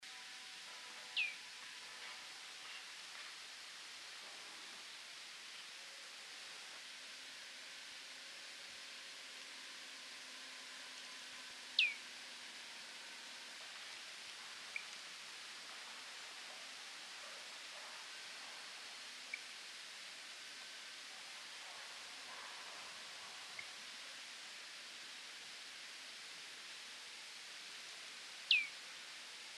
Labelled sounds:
Fire-eyed Diucon (Pyrope pyrope)
- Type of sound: call
- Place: Parque Nacional La Campana, sector Granizo, Olmué, Quillota, Valparaíso, Chile
- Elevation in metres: 400
- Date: 2022-07-08 17:16
- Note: DCB 845-1a